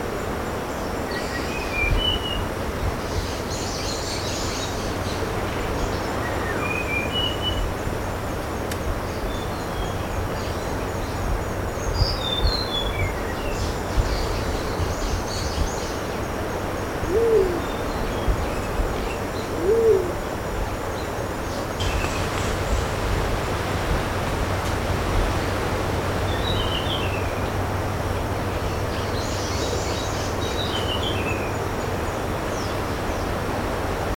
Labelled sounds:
Mangrove Blue Flycatcher (Cyornis rufigastra)
- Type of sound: song